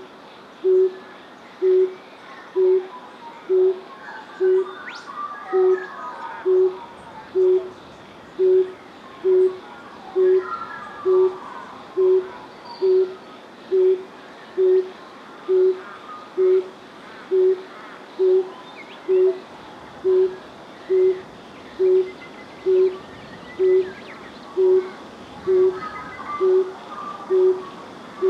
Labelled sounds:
Brush Bronzewing (Phaps elegans)
- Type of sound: song